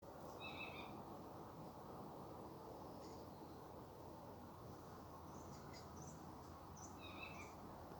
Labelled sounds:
Eurasian Golden Oriole (Oriolus oriolus)
- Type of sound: call
- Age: juvenile
- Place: Petriano, Provincia di Pesaro e Urbino, Marche, Italy
- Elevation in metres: 200
- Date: 2020-08-12 10:00
- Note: In a little wood, near the fields